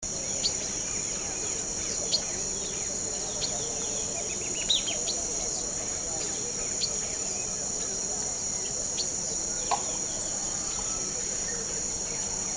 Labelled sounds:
Mouse-colored Tyrannulet (Phaeomyias murina)
- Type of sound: song
- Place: San Lorenzo, Loreto, Peru
- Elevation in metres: 160
- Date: 2013-06-10 07:00